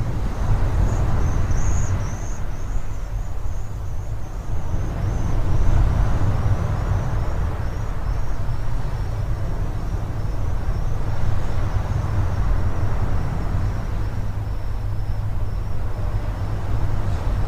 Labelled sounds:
White-rumped Swift (Apus caffer)